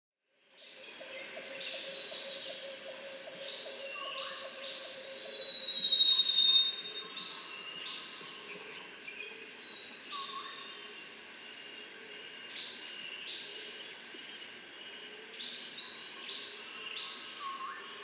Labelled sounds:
Grey-throated Babbler (Stachyris nigriceps)
- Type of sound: song
- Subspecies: borneensis
- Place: Mountain Lodge, Tawau Hills, Sabah, Borneo, Malaysia
- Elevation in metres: 700
- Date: 2019-09-10 08:30